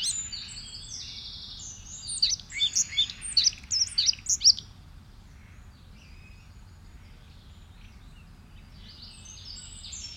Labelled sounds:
Eurasian Blackcap (Sylvia atricapilla)
- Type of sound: song